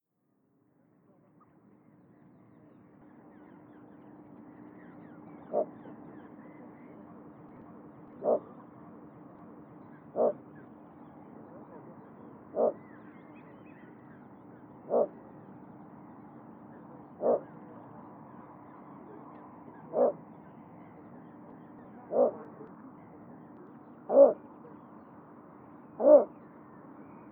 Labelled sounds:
Little Bittern (Ixobrychus minutus)
- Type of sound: song
- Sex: male
- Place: Rotterdam, Rotterdam, Zuid-Holland, Netherlands
- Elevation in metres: 0
- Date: 2017-05-29 20:22
- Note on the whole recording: Bird is starting up with a long stretch of calls, calls are slightly incrrasing in volume